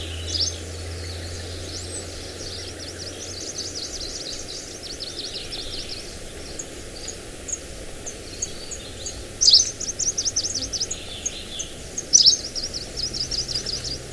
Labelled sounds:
Greenish Warbler (Phylloscopus trochiloides)
- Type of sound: call
- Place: Balang Shan Pass, Sichuan, China
- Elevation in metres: 4500
- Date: 2015-06-06 10:00